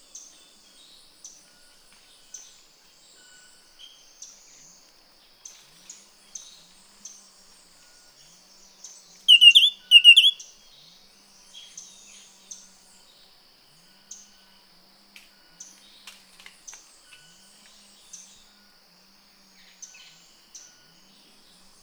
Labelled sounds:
Black-and-white Becard (Pachyramphus albogriseus)
- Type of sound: song